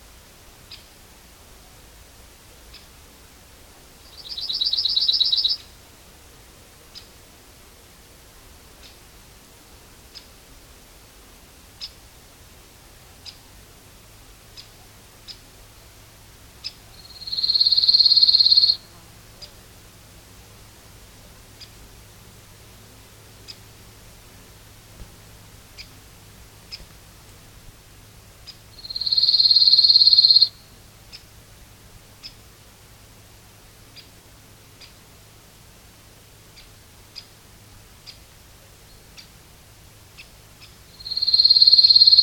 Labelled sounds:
Cirl Bunting (Emberiza cirlus)
- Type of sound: song